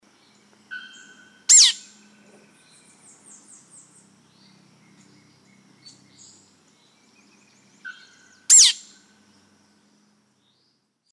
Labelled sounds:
Black-throated Grosbeak (Saltator fuliginosus)
- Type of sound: call
- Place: Ubatuba, SP. Folha Seca., Brazil
- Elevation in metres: 30
- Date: 2001-06-14 11:07